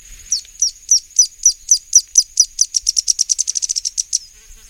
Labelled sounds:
Straight-billed Reedhaunter (Limnoctites rectirostris)
- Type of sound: song
- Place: Água Doce, Santa Catarina, Brazil
- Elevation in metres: 1200
- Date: 2014-12-07 10:00